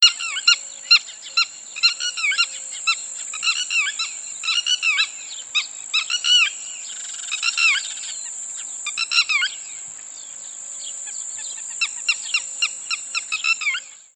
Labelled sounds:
Red-wattled Lapwing (Vanellus indicus)
- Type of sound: song
- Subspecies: aigneri
- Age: adult
- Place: Pivot Fields, Dubai, United Arab Emirates
- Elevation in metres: 30
- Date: 2018-04-27 08:00